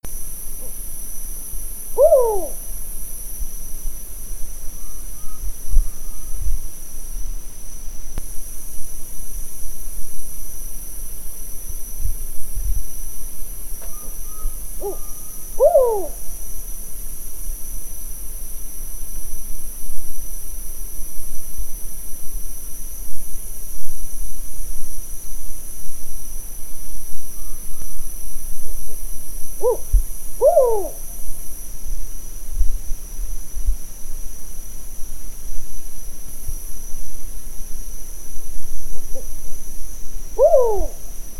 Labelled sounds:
Black-banded Owl (Strix huhula)
- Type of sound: call, song
- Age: adult
- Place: Santa Rita do Novo Destino, Goiás, Chácara Jayrson, Brazil
- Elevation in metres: 500
- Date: 2021-01-05 5:06